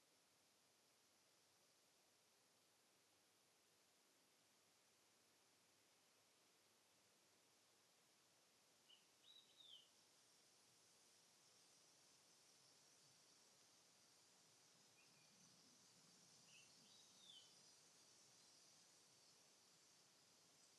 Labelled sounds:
Olive-sided Flycatcher (Contopus cooperi)
- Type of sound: song